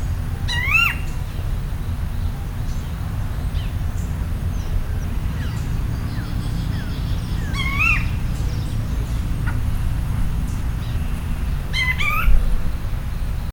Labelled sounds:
Clay-colored Thrush (Turdus grayi)
- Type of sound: call